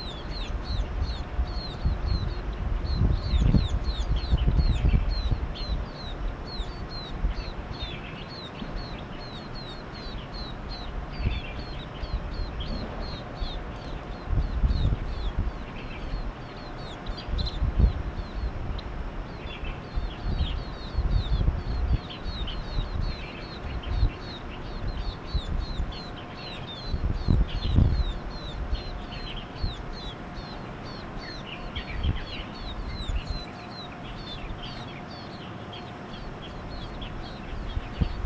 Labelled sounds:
Scaly-breasted Munia (Lonchura punctulata)